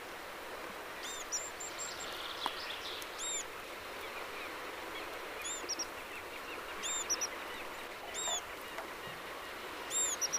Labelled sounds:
European Crested Tit (Lophophanes cristatus)